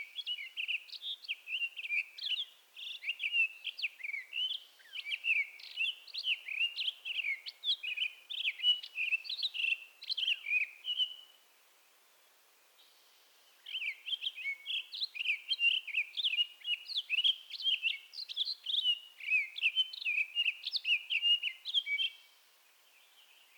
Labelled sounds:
Townsend's Solitaire (Myadestes townsendi)
- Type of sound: song